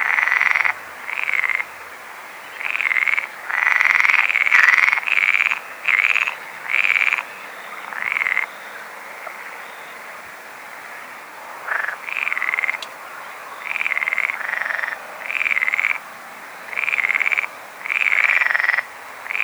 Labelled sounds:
Iberian Green Frog (Pelophylax perezi)
- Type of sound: advertisement call